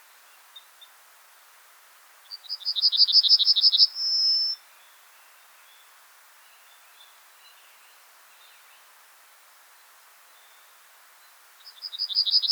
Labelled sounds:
Yellowhammer (Emberiza citrinella)
- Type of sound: song